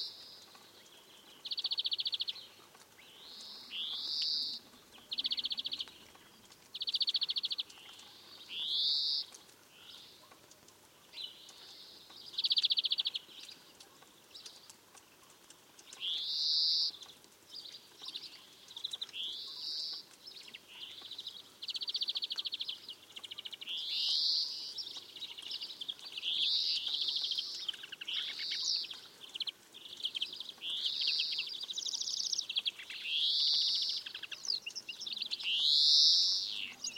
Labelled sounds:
European Greenfinch (Chloris chloris)
- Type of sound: song